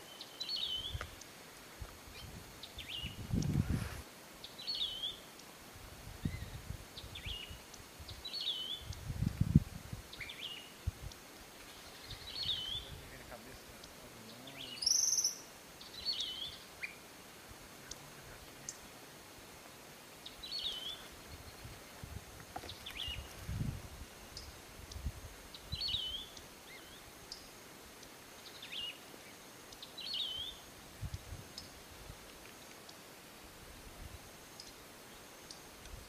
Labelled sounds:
Wedge-tailed Grass Finch (Emberizoides herbicola)
- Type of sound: song
- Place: Parque Estadual da Serra Dourada, Mossâmedes, Goiás, Brazil
- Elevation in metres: 950
- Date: 2023-12-23 11:36